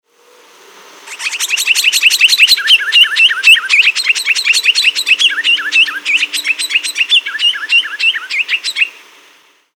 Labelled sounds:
Blue-grey Saltator (Saltator coerulescens)
- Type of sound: duet, song
- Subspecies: azarae
- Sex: female, male
- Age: adult
- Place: Manaus, Manaus, Amazonas, Brazil
- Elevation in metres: 50
- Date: 2021-05-16 10:05
- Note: Very vocal couple, in an secondary terra firme forest border, close to an open palm swamp and a few open areas. They were vocalizing directly above us and there was another couple nearby as well